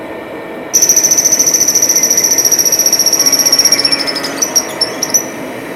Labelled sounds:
Grey-headed Spinetail (Cranioleuca semicinerea)
- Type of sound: alarm call
- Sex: male
- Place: Agronomia UFGO - Rio Meia Ponte/Córrego Samambaia., Brazil
- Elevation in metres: 800
- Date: 2019-09-24 14:30
- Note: Casal nas margens do Rio Meia Ponte - Fundos do setor Morada do Bosque - Fizeram seu ninho entre as ramagens com espinhos de um "farinheiro". - Agradecimentos ao Prof. Jayrson Araujo pela descoberta durante suas andanças pelas margens do rio Meia Ponte